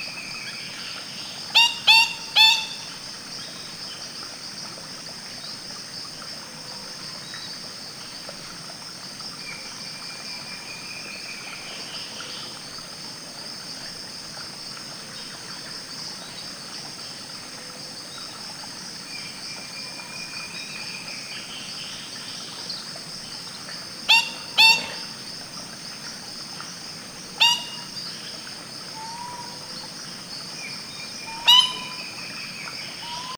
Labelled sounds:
Least Grebe (Tachybaptus dominicus)
- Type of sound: canto